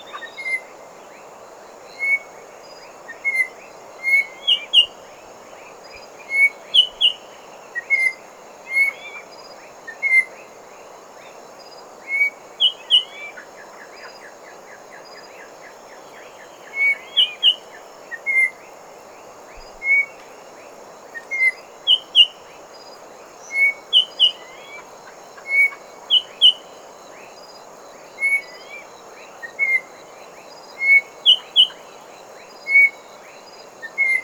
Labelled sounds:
Yellow Oriole (Icterus nigrogularis)
- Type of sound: song